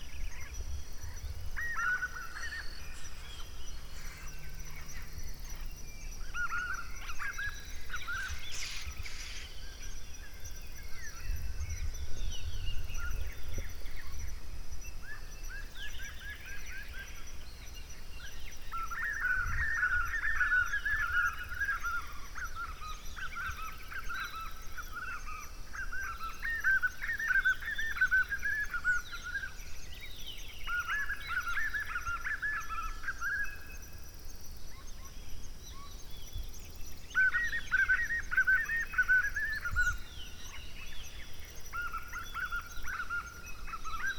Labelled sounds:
White-eared Puffbird (Nystalus chacuru)
- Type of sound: song